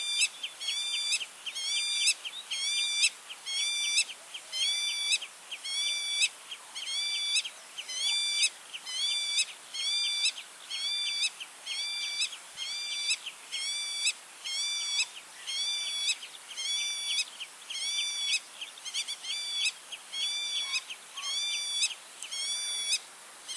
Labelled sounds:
Black-tailed Godwit (Limosa limosa)
- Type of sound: alarm call